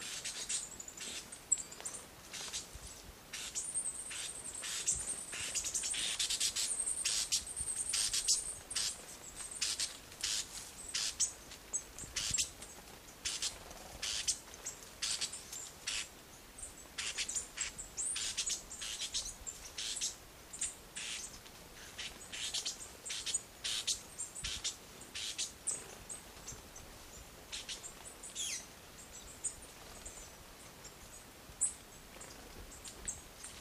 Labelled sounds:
Black-headed Hemispingus (Pseudospingus verticalis)